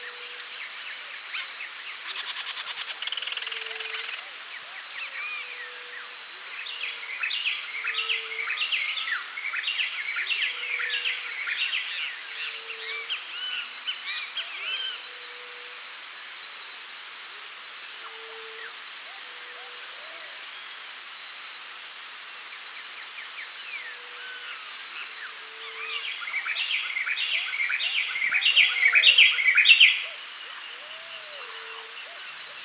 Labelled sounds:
Buff-breasted Wren (Cantorchilus leucotis)
- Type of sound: duet